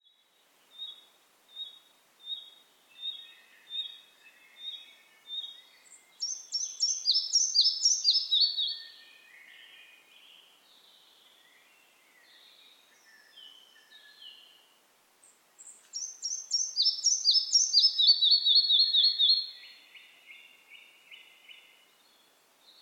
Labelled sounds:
Red-breasted Flycatcher (Ficedula parva)
- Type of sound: song
- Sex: male
- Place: Stolowe Mts. Nat. Park, kłodzki, Województwo dolnośląskie, Poland
- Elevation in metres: 600
- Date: 2022-05-18 10:10
- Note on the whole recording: beech forest (other male)